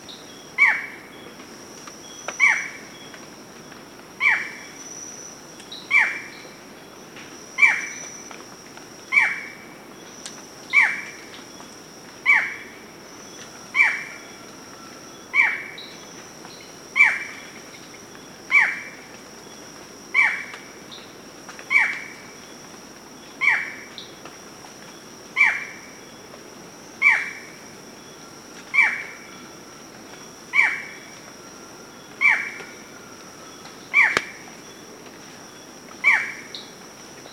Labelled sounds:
Barred Forest Falcon (Micrastur ruficollis)
- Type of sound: song